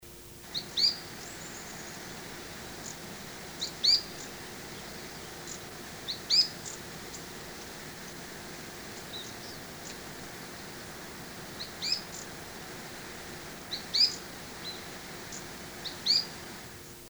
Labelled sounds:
Azara's Spinetail (Synallaxis azarae)
- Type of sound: song
- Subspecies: urubambae
- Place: Cusco: 'Inca Trail' between Wynnawaynu and Machu Picchu, Peru
- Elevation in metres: 2500
- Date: 1983-07-05